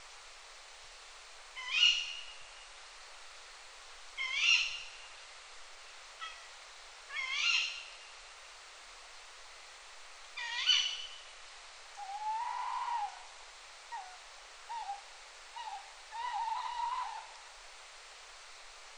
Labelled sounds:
Tawny Owl (Strix aluco)
- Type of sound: call, song
- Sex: female, male
- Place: Galez, Hautes-Pyrénées, Occitanie, France
- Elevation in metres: 460
- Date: 2020-07-20 23:11
- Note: Tascam DR05 - Dodotronic parabole. In first, the female call and at the end the male song